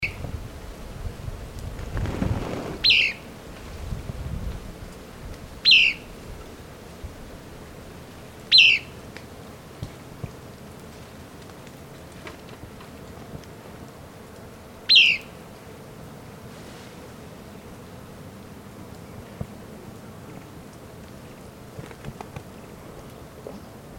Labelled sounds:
Belted Flycatcher (Xenotriccus callizonus)
- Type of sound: call
- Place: Cañon del Sumidero, Chiapas, Mexico
- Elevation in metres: 1225
- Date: 2015-01-25 10:00
- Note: a bird calling (strong wind)